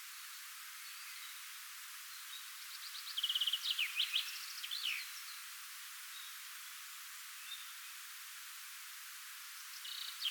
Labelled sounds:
Common Chaffinch (Fringilla coelebs)
- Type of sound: song